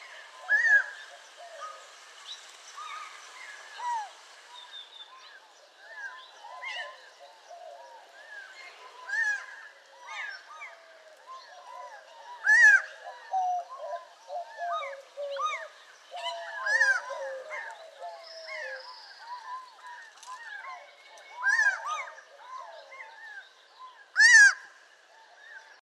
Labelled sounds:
Sinaloa Crow (Corvus sinaloae)
- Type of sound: call